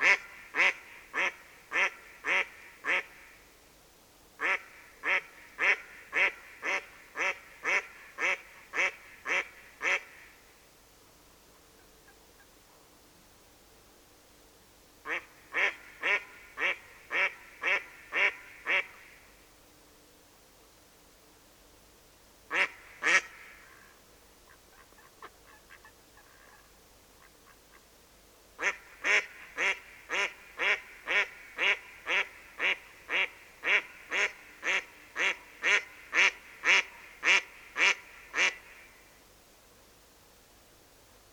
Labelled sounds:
Mallard (Anas platyrhynchos)
- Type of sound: call